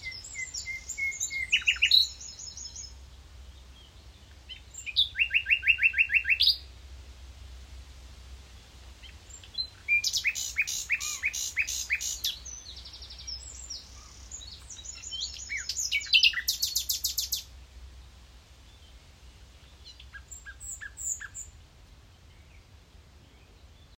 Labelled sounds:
Common Nightingale (Luscinia megarhynchos)
- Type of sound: song